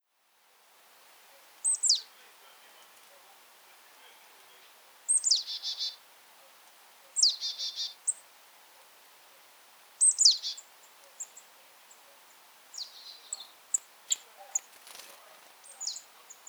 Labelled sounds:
Marsh Tit (Poecile palustris)
- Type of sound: call
- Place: Järveküla, Tarvastu Parish, Viljandi County, Estonia
- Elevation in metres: 0
- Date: 2020-12-30 13:30
- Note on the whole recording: Piche, da-da and high thin calls. HPF, NR, intervals shortened